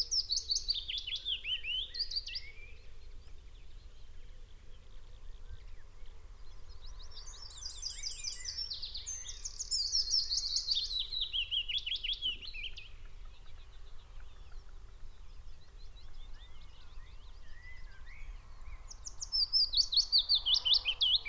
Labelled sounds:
Willow Warbler (Phylloscopus trochilus)
- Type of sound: song